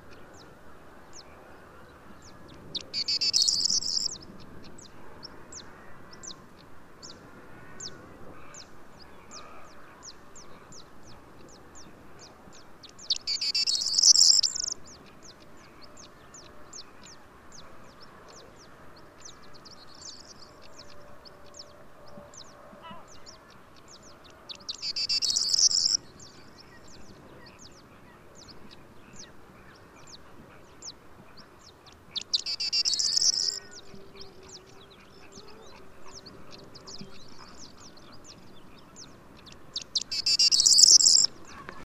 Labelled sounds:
Corn Bunting (Emberiza calandra)
- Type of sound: song